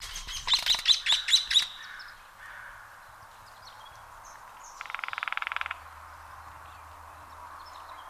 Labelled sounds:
Nuttall's Woodpecker (Dryobates nuttallii)
- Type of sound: call, drum
- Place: Cuyamaca State Park, CA 1000 -, United States
- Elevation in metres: 2000
- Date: 2007-02-20 11:50